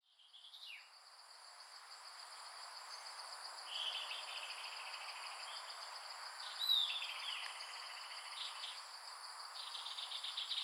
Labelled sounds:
Common Iora (Aegithina tiphia)
- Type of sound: call, subsong
- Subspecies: horizoptera
- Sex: female, male
- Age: adult
- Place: Khuan Lang (near Tambon Khuan Lang), Amphoe Hat Yai, Chang Wat Songkhla, Thailand
- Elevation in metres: 20
- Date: 2023-05-19 17:00